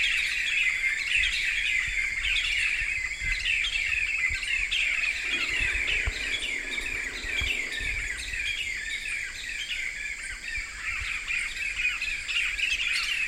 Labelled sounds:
Black Nunbird (Monasa atra)